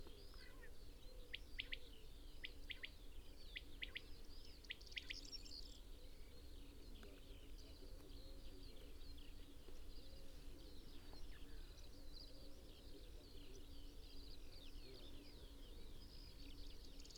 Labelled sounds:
Common Quail (Coturnix coturnix)
- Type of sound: call, song
- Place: Ryedale District (near West Lutton), North Yorkshire, England, United Kingdom
- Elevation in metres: 110
- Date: 2017-07-08 05:57
- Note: Quail song / call ... not filtered ... parabolic ... background noise